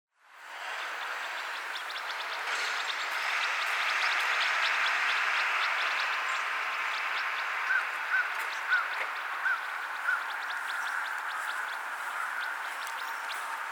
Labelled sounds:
Red Crossbill (Loxia curvirostra)
- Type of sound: call
- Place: West Custer Township (near Custer), Custer County, South Dakota, United States
- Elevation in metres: 1600
- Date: 2017-08-22 07:30
- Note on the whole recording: Natural vocalizations from a flock of about 15 crossbills feeding on planted spruces in the heart of town, accompanied by siskins. Several in juv. plumage. Sounded like Type 10. Simultaneously recorded by Tom Johnson